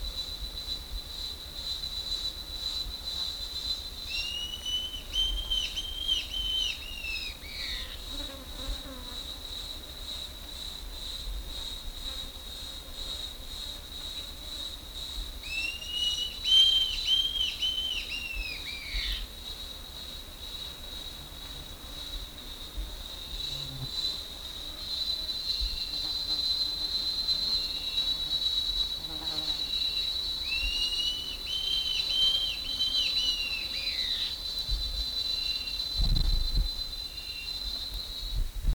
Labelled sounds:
Hairy-crested Antbird (Rhegmatorhina melanosticta)
- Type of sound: song